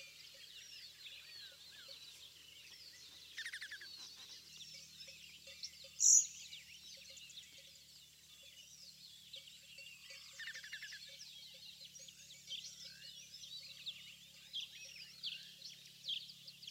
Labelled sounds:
Bare-eyed Thrush (Turdus tephronotus)
- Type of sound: call